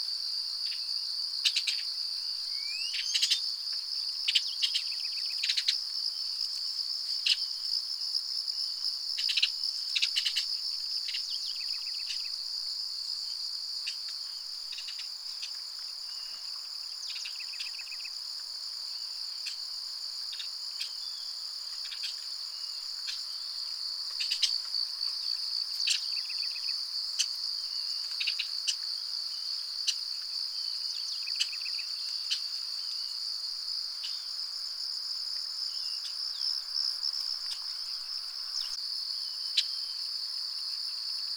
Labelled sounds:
Red-winged Blackbird (Agelaius phoeniceus)
- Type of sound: call
- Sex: female
- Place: Laguna de Montebello, La Trinitaria, Chiapas, Mexico
- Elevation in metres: 1500
- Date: 2013-08-05 16:02